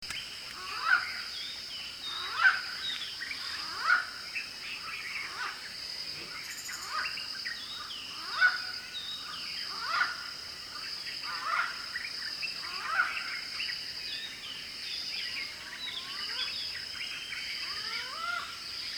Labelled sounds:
Grey-headed Fish Eagle (Haliaeetus ichthyaetus)
- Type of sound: call
- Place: Weheragolla, Uda Walawa National Park, Sri Lanka
- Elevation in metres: 100
- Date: 2014-10-06 11:00